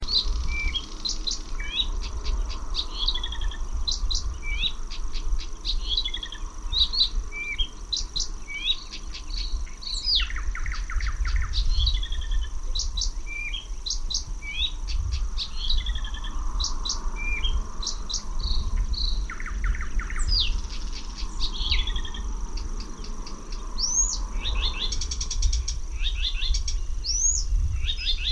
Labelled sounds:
Blyth's Reed Warbler (Acrocephalus dumetorum)
- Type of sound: song
- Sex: male
- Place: Alvastra pålbyggnad, Ödeshög, Sweden
- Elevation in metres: 100
- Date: 2023-06-03 01:00